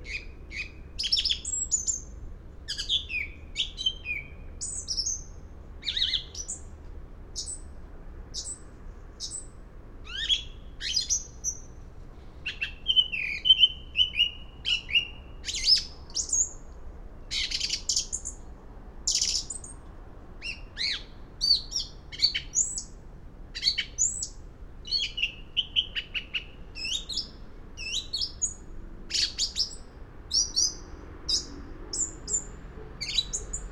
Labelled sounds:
Song Thrush (Turdus philomelos)
- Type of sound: song